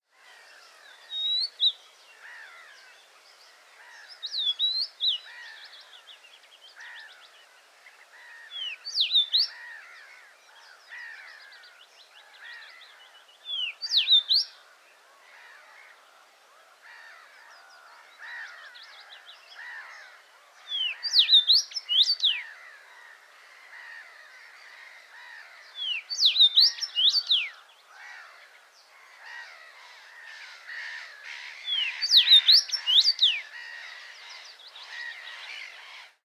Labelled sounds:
Common Rosefinch (Carpodacus erythrinus)
- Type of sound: song
- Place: Vorpommern-Greifswald (near Bugewitz), Mecklenburg-Vorpommern, Germany
- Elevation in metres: 0
- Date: 2022-06-09 18:30